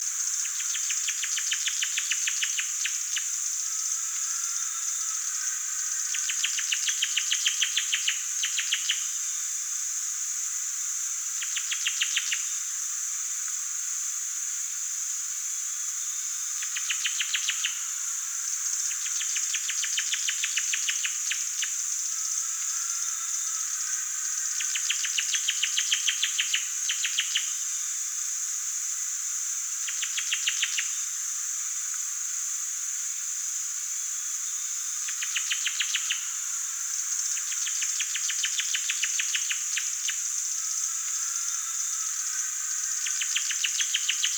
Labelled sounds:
Green-backed Camaroptera (Camaroptera brachyura)
- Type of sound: song
- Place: Ukami Forest, Udzungwa Mts, Iringa Region, Tanzania
- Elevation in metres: 1100
- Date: 2003-02-03
- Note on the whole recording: I guess this a song and one of the few simple variants. The greenbacked form - from within forest